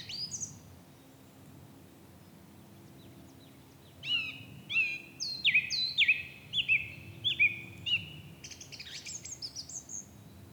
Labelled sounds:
Song Thrush (Turdus philomelos)
- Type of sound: song